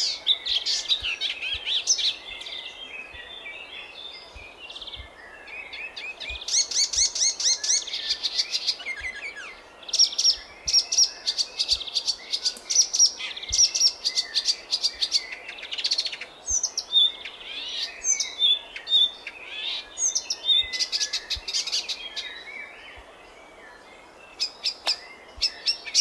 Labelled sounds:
Icterine Warbler (Hippolais icterina)
- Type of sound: song